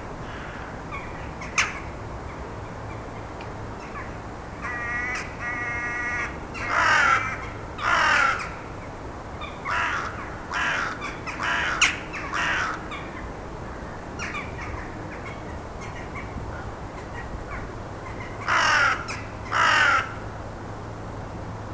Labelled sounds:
Hooded Crow (Corvus cornix)